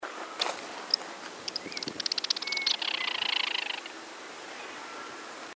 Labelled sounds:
Great Dusky Swift (Cypseloides senex)
- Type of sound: call, song
- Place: Parque Nacional da Serra da Canastra, São Roque de Minas, Minas Gerais, Brazil
- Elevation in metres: 1370
- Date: 2002-09-28 12:30
- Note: DCB 422-4B